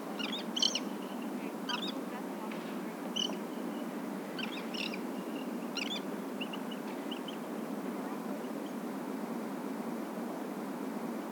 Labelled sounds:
Elegant Tern (Thalasseus elegans)
- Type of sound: call